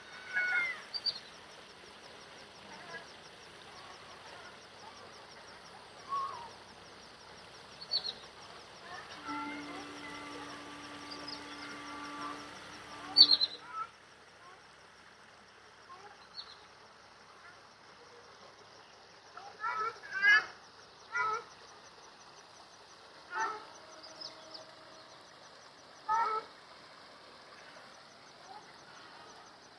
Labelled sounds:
Ruddy Shelduck (Tadorna ferruginea)
- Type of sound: call
- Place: Pimprisekam, Jalgaon, Maharashtra, India
- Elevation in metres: 200
- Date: 2017-03-04